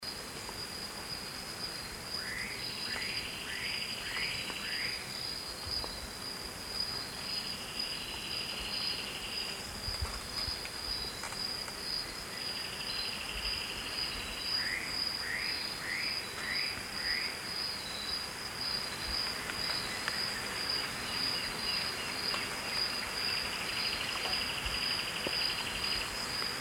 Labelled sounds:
Cryptic Treehunter (Cichlocolaptes mazarbarnetti)
- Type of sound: song
- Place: Estação Ecológica de Murici, Alagoas, Brazil
- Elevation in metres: 532
- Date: 2002-10-10 00:00
- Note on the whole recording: time unknown